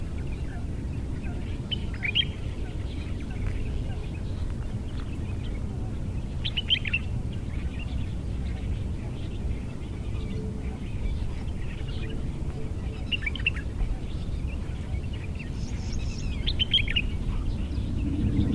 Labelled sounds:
White-eared Bulbul (Pycnonotus leucotis)
- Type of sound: song
- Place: Al Wathba Wetland Reserve, United Arab Emirates
- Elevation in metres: 20
- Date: 2014-06-10 18:30
- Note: Adult singing from halophytic vegetation on low dune